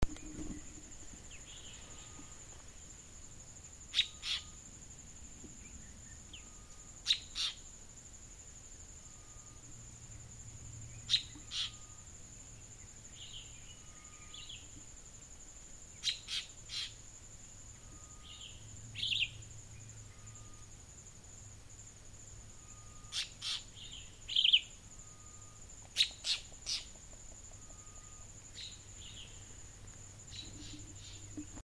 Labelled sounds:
Black-backed Puffback (Dryoscopus cubla)
- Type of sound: call
- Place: Tent with a view' lodge, Saadani, Tanzania
- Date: 2008-01-06